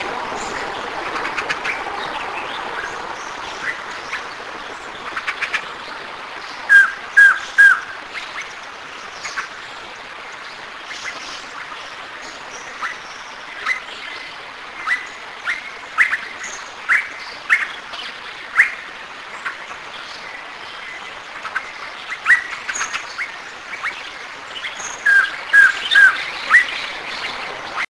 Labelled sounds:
Collared Trogon (Trogon collaris)
- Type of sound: song
- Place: Henry Pittier NP - Rancho Grande area, Venezuela
- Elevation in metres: 1000